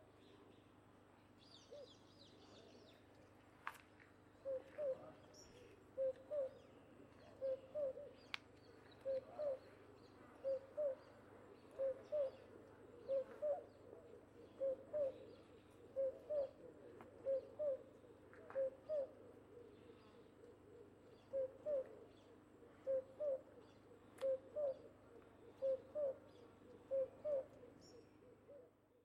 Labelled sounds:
African Cuckoo (Cuculus gularis)
- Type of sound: song